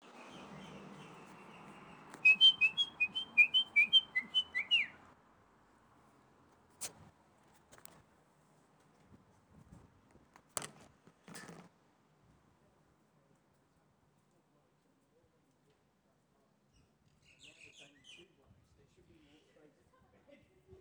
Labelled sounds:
Common Myna (Acridotheres tristis)
- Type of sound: song
- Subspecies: tristis
- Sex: male
- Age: adult
- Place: Collins St at Botany Rd (near Beaconsfield), Council of the City of Sydney, New South Wales, Australia
- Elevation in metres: 10
- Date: 2020-01-15 16:00
- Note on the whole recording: Cloudy, medium density, street trees Contains mimicry from myself and their territorial response. They are not native so in my opinion it's okay to mimic them and use playback